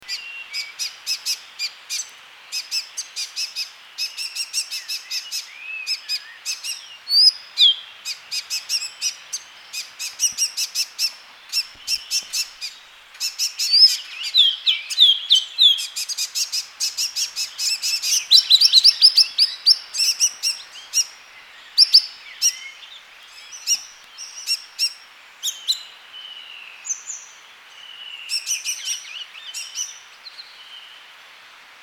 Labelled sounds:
Black-headed Honeyeater (Melithreptus affinis)
- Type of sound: song
- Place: Adventure Bay, Tasmania, Australia
- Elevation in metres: 0
- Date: 2015-11-01 16:44